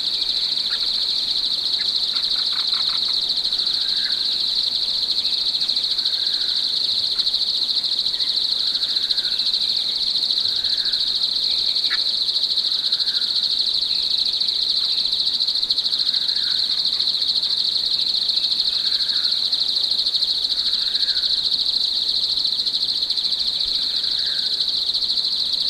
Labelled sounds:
Tanzanian Illadopsis (Illadopsis distans)